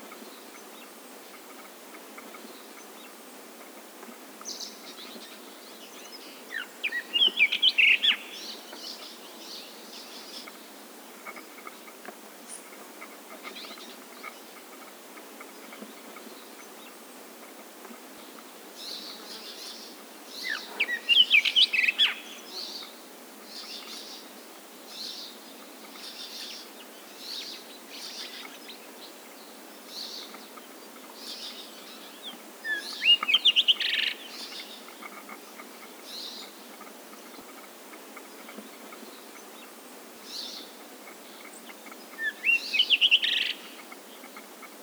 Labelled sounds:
Common Rock Thrush (Monticola saxatilis)
- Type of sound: song